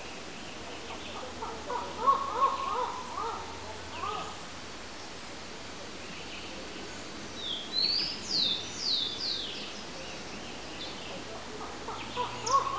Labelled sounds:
Collared Forest Falcon (Micrastur semitorquatus)
- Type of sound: song